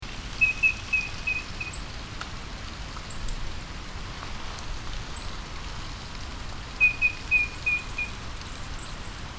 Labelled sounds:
Cajamarca Antpitta (Grallaria cajamarcae)
- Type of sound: song
- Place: Bosque Paja Blanca, Chotas, Cajamarca, Peru
- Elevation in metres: 3000
- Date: 2008-08-07 6:15
- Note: the second (of three) songtypes here